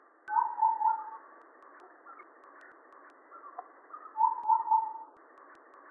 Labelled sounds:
White-browed Scimitar Babbler (Pomatorhinus schisticeps)
- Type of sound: call
- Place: Tambon Mu Si, Amphoe Pak Chong, Chang Wat Nakhon Ratchasima, Thailand
- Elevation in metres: 800
- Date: 2017-01-20 10:00